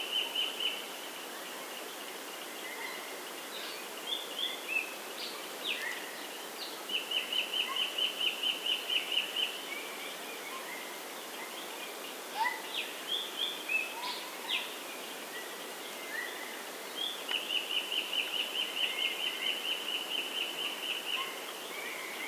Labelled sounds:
Ashy Drongo (Dicrurus leucophaeus)
- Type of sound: song